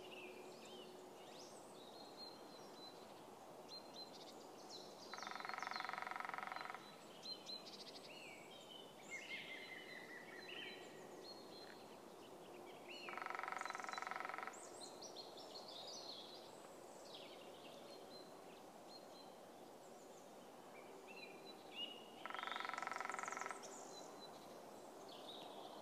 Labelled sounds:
Lesser Spotted Woodpecker (Dryobates minor)